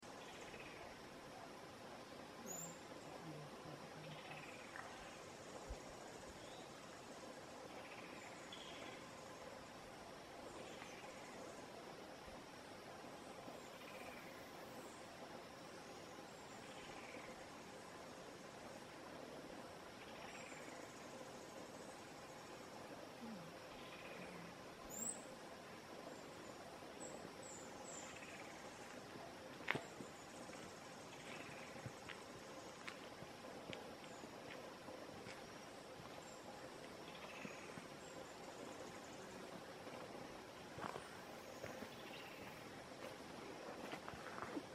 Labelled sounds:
Orange-breasted Fruiteater (Pipreola jucunda)
- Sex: male
- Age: adult
- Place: Amagusa Reserve Pichincha, Ecuador
- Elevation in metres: 1300
- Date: 2017-12-01 11:40